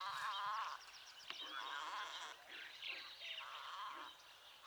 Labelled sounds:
Great Egret (Ardea alba)
- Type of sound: flight call
- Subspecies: egretta
- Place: San Pablo Etla, San Pablo Etla, Oaxaca, Mexico
- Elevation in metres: 1700
- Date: 2021-04-13 07:30